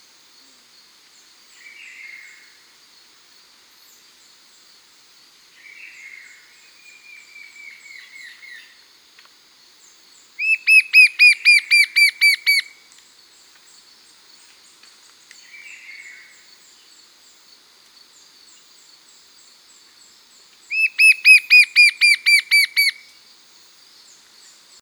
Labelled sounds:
Fringe-backed Fire-eye (Pyriglena atra)
- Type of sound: song